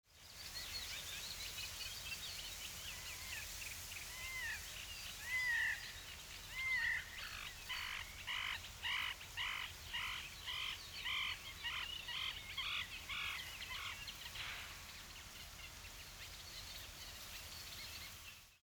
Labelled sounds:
Horned Grebe (Podiceps auritus)
- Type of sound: call, duet
- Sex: female, male
- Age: adult
- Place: Nyköping Municipality, Södermanlands län, Sweden
- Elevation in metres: 20
- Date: 2022-06-11